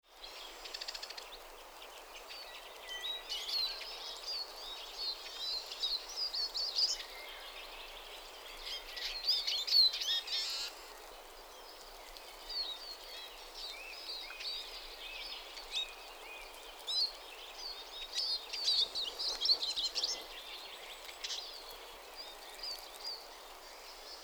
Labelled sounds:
Eurasian Siskin (Spinus spinus)
- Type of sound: call, song
- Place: Gmina Lipowiec Kościelny (near Parcele Łomskie), mławski, mazowieckie, Poland
- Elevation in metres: 150
- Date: 2017-03-26 10:30